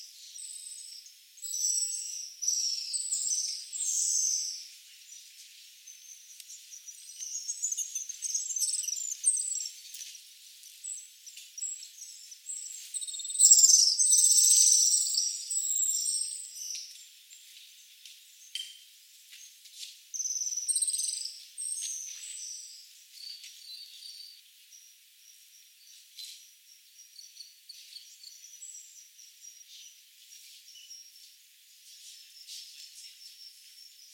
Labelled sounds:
Little Swift (Apus affinis)
- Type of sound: flight call
- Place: Costa Noroeste (near Chipiona), Cádiz, Andalucía, Spain
- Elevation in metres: 0
- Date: 2016-09-18 21:00